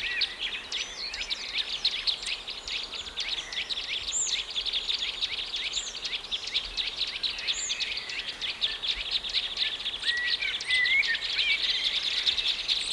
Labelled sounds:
Red Crossbill (Loxia curvirostra)
- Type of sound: call